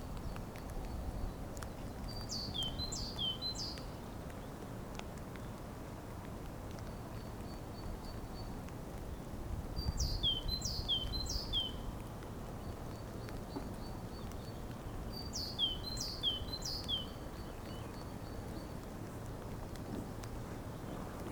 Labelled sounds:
Great Tit (Parus major)
- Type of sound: song